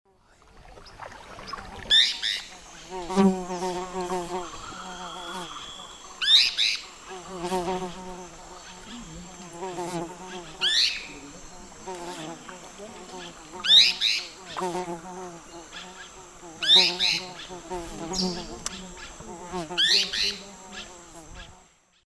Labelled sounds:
Lesser Kiskadee (Philohydor lictor)
- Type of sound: call, calls
- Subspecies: lictor
- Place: Orellana: Laguna Añangu ('Napo Wildlife Center'), s-bank Río Napo, Ecuador
- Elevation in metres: 225